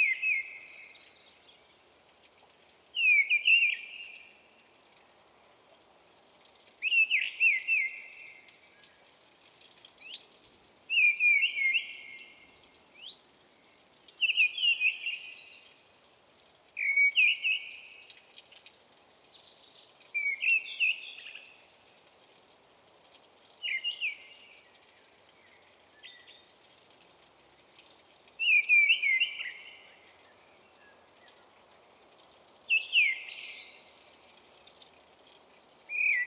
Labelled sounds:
Mistle Thrush (Turdus viscivorus)
- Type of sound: song